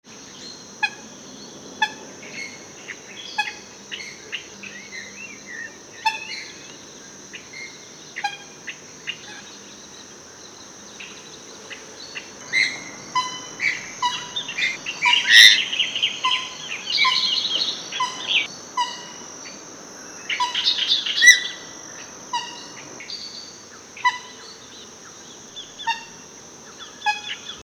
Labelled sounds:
Dusky Moorhen (Gallinula tenebrosa)
- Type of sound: Call
- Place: Deniliquin, NSW, Australia
- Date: 2011-12-19